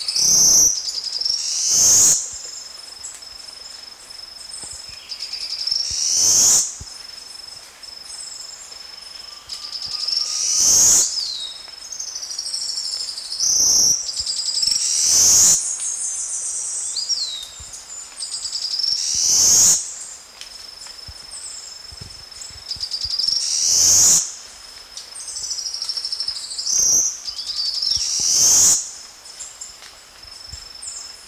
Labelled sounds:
Roraiman Warbler (Myiothlypis roraimae)
- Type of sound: song